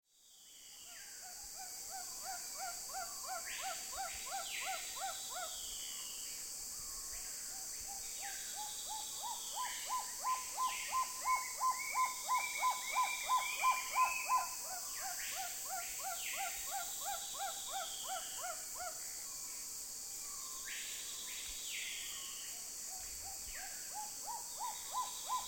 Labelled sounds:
Black-tailed Trogon (Trogon melanurus)
- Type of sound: song
- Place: Borba, Amazonas, Brazil
- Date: 2009-07-19